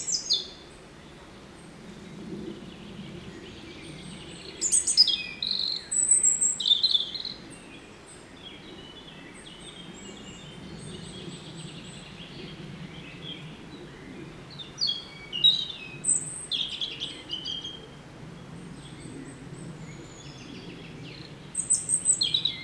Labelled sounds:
European Robin (Erithacus rubecula)
- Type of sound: song